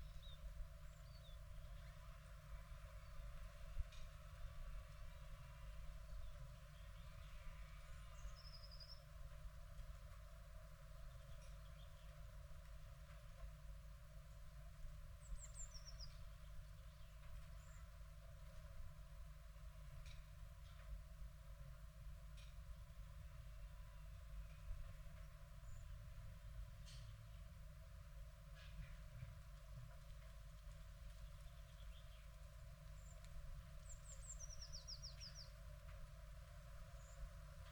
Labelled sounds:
Eurasian Blue Tit (Cyanistes caeruleus)